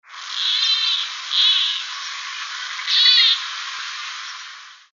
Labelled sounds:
White-tipped Plantcutter (Phytotoma rutila)
- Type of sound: song
- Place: Tilcara, Jujuy, Argentina
- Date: 2005-01-28